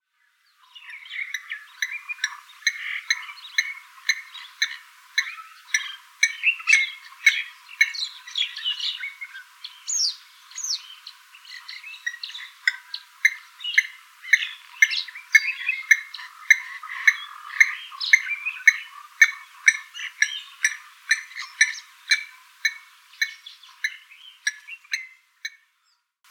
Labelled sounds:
Blacksmith Lapwing (Vanellus armatus)
- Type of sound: call
- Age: adult
- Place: City of Matlosana (near Klerksdorp), Southern DC, North West, South Africa
- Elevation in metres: 1300
- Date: 2020-07-19 07:30
- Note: Calling from grass in suburbia. Noise reduced